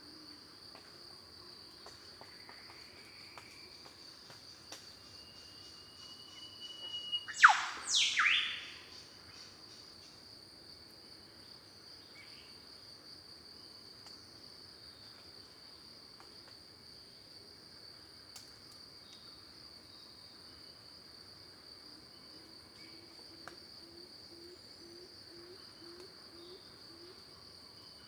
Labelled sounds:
Eastern Whipbird (Psophodes olivaceus)
- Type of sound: song